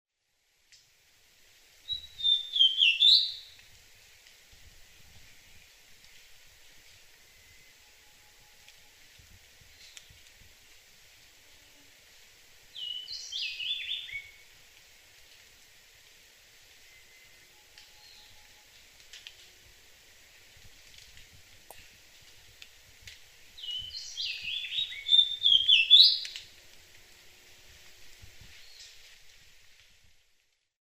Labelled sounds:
Golden-crowned Warbler (Basileuterus culicivorus)
- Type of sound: song
- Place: Juayua, Sonsonate, El Salvador
- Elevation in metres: 1800
- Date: 2016-06-25 08:30